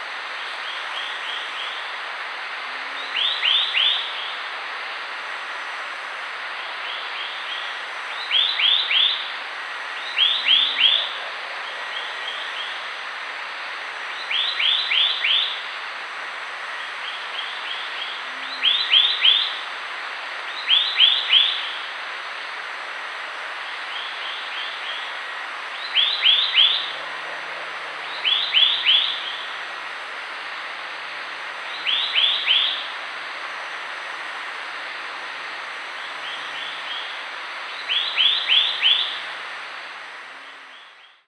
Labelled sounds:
Pale-blue Monarch (Hypothymis puella)